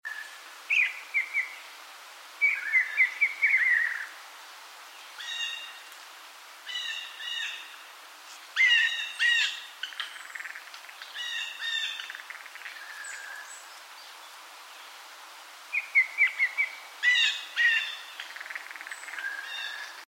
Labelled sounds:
Blue Jay (Cyanocitta cristata)
- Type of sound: call
- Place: Searsport, ME, United States
- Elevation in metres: 10
- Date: 2009-09-06 07:30